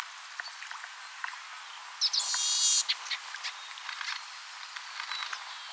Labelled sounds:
White-browed Blackbird (Leistes superciliaris)
- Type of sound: song
- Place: Exaltacion, Yacuma, Departamento del Beni, Bolivia
- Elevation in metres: 140
- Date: 2022-12-10 15:15